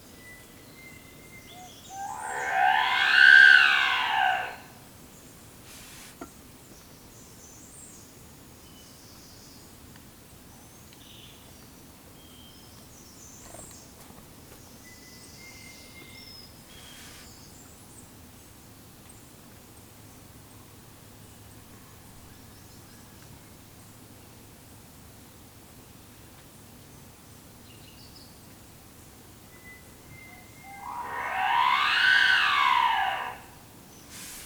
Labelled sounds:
Wattled Guan (Aburria aburri)
- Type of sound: song
- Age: adult
- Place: Cabañas San Isidro, Cosanga, Quijos, Napo, Ecuador
- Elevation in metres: 2100
- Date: 2022-02-09 13:00